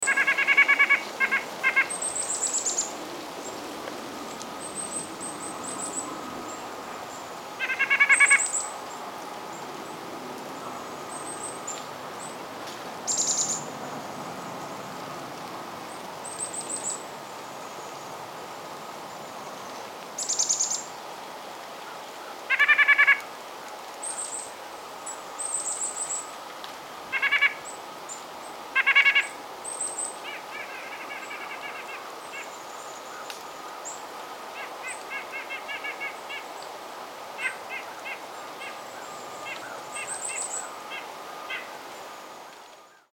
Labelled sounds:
White-breasted Nuthatch (Sitta carolinensis)
- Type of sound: call
- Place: United States Minnesota Valley NWR, Bass Ponds, Hennepin, Minnesota, United States
- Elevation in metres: 220
- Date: 2013-02-03 09:30